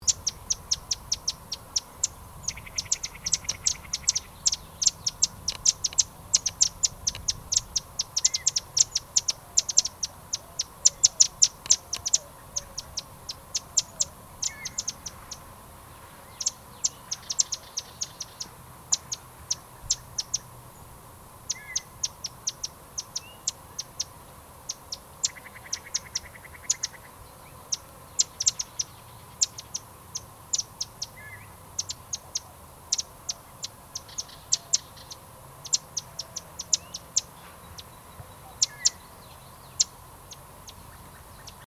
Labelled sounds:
Verdin (Auriparus flaviceps)
- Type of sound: call
- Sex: female, male
- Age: adult
- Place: Winterhaven, Imperial County, California, United States
- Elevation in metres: 50
- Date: 2021-05-02 08:30
- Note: About 5m away in large mesquite